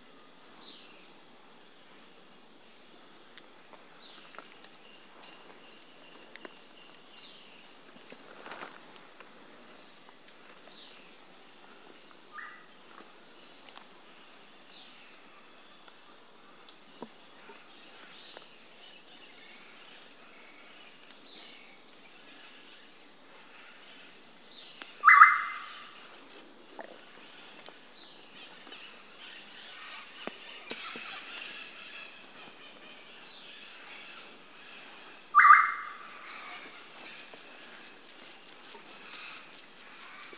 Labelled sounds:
Black-capped Tinamou (Crypturellus atrocapillus)
- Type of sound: song